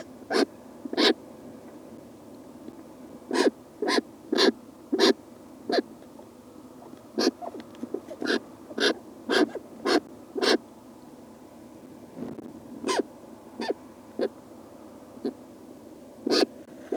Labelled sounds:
Snow Petrel (Pagodroma nivea)
- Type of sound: call